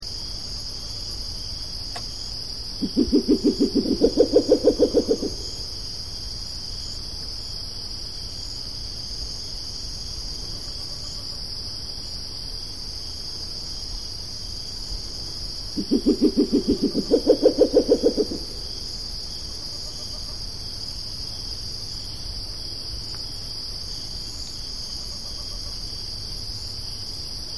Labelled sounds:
Spectacled Owl (Pulsatrix perspicillata)
- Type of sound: song
- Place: Abapó 1993 camp, Santa Cruz, Bolivia
- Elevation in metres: 450
- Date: 1993-05-02 22:00
- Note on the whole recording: A pair. Full moon